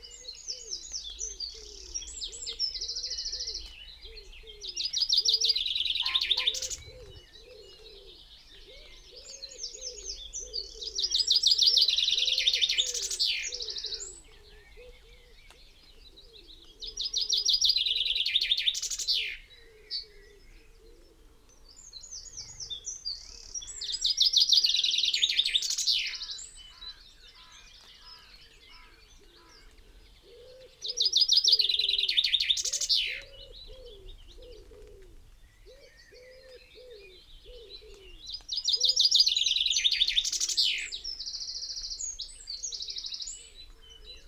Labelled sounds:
Common Chaffinch (Fringilla coelebs)
- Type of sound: song